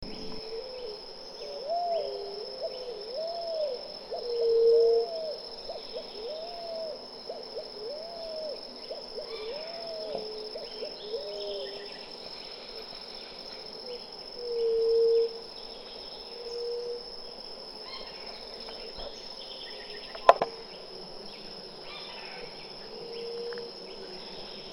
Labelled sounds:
Pale-vented Pigeon (Patagioenas cayennensis)
- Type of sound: song
- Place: Anhembi, São Paulo, Brazil
- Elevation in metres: 460
- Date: 2016-12-14 06:00